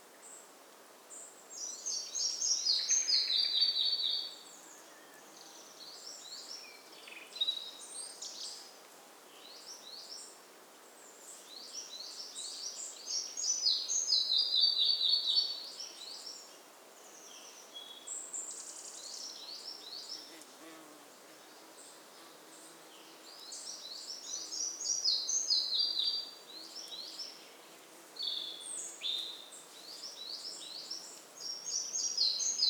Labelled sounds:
Red-breasted Flycatcher (Ficedula parva)
- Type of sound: song